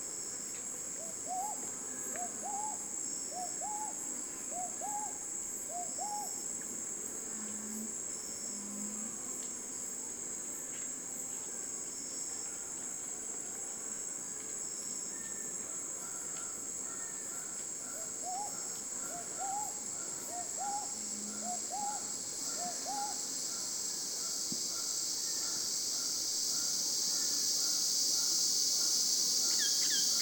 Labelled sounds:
Sultan's Cuckoo-Dove (Macropygia doreya)
- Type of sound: song